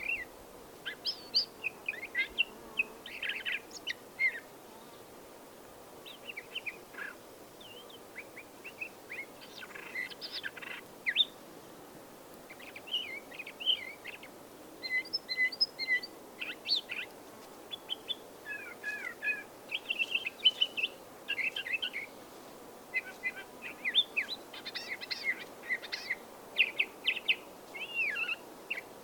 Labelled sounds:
Crissal Thrasher (Toxostoma crissale)
- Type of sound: song